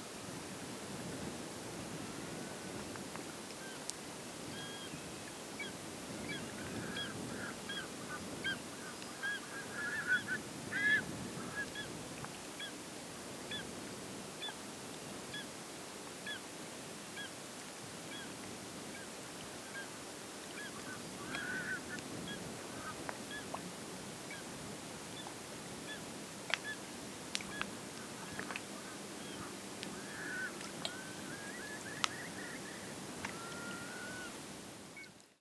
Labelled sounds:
Greater Spotted Eagle (Clanga clanga)